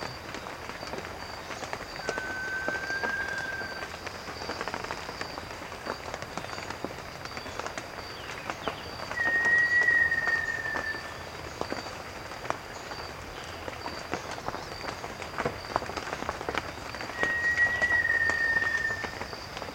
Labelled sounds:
Little Tinamou (Crypturellus soui)
- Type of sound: song